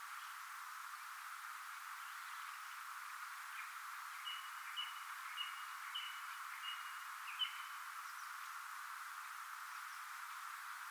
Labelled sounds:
Song Thrush (Turdus philomelos)
- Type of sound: song